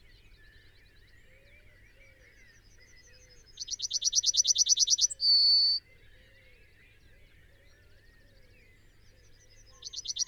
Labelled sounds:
Yellowhammer (Emberiza citrinella)
- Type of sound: song